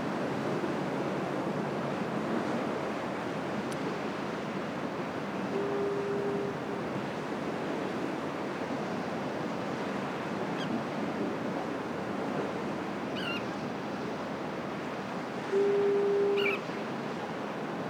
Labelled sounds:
Surfbird (Calidris virgata)
- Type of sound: call